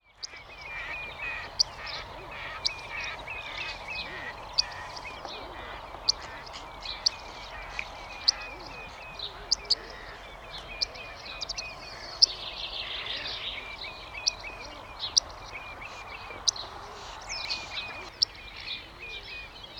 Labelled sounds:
Corn Bunting (Emberiza calandra)
- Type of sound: call
- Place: Ölands södra udde, Mörbylånga Municipality, Kalmar län, Sweden
- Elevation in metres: 0
- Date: 2022-05-08 06:00